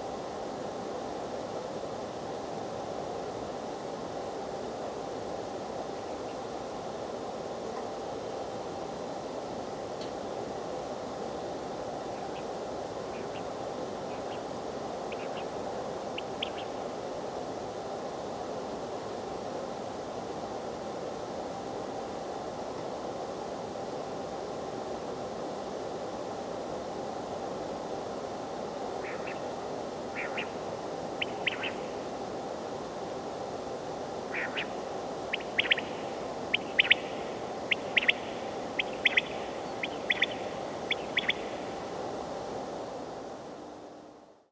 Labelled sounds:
Common Quail (Coturnix coturnix)
- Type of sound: nocturnal flight call